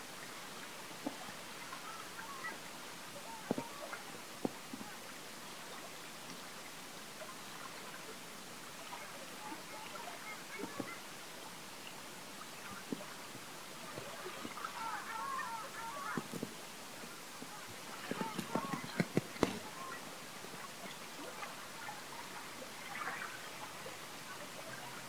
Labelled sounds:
Long-tailed Duck (Clangula hyemalis)
- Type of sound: song
- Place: Ostholstein (near Dahme), Schleswig-Holstein, Germany
- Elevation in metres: 0
- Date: 2018-03-27 09:30
- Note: Noise lifted with audacity, recorded with iPhone